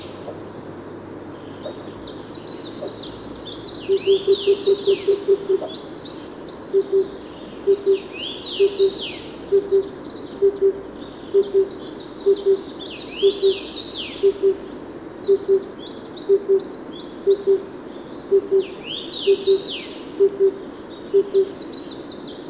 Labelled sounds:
Oriental Cuckoo (Cuculus optatus)
- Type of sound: song
- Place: Bjelaja Uba, Kazakhstan
- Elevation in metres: 738
- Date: 2011-05-20 06:46
- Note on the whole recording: part 1